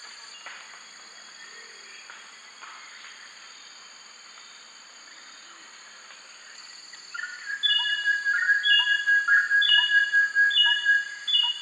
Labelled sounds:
Greater Racket-tailed Drongo (Dicrurus paradiseus)
- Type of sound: song